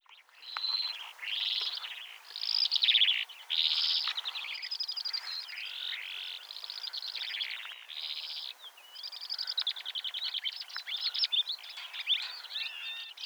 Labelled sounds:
Calandra Lark (Melanocorypha calandra)
- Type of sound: call, flight call, song
- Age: adult
- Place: Santana de Cambas (near Ataliças), Mértola, Beja, Portugal
- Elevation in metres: 150
- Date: 2023-04-20 16:00
- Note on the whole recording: High pass filtered @ 800Hz ,12dB to reduce considerable wind noise